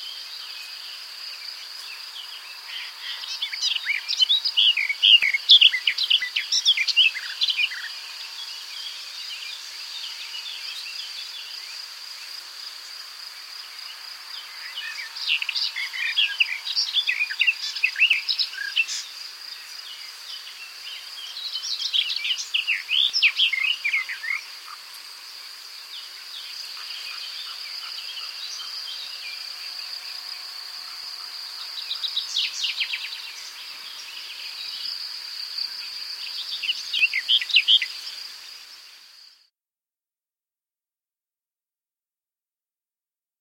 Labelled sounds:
Garden Warbler (Sylvia borin)
- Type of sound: song